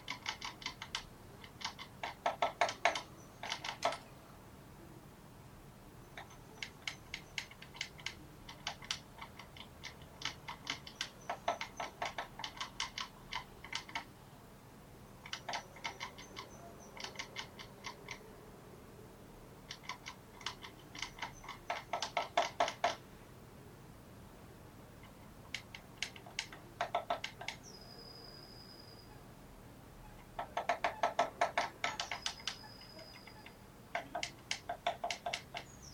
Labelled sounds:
Eurasian Blue Tit (Cyanistes caeruleus)
- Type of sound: Tapping